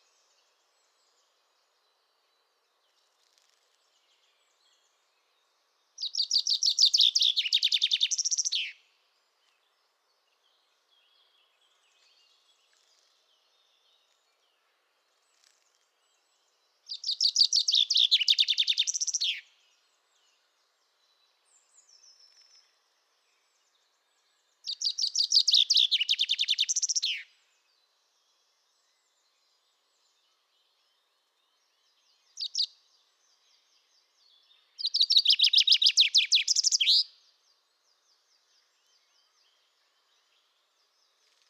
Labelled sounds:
Common Chaffinch (Fringilla coelebs)
- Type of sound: song